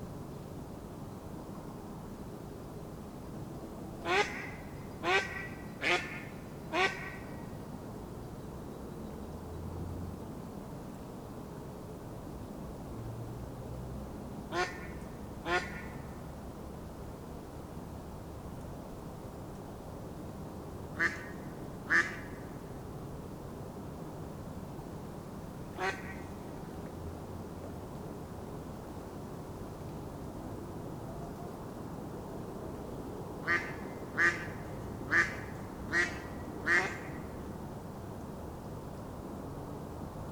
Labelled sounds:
Mallard (Anas platyrhynchos)
- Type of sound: call